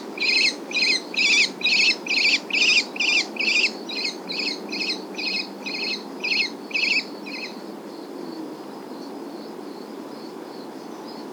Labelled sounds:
American Kestrel (Falco sparverius)